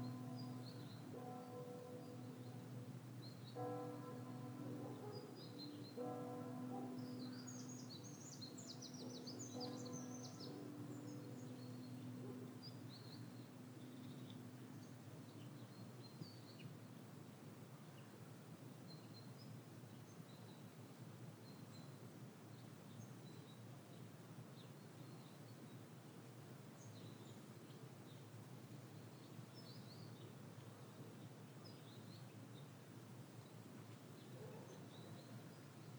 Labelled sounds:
Great Tit (Parus major)